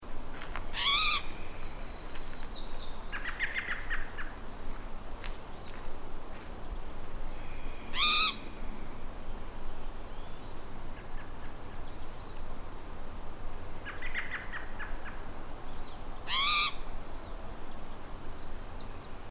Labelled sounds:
Spotted Towhee (Pipilo maculatus)
- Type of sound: Recorded on a Marantz PMD661 recorder using a Sennheiser ME66 microphone. playback-used:no